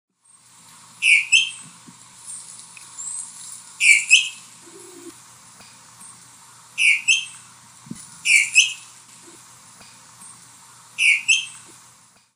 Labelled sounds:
Dwarf Tyrant-Manakin (Tyranneutes stolzmanni)
- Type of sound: song
- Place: Sorriso, Mato Grosso, Brazil
- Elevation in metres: 300
- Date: 2017-09-15 16:30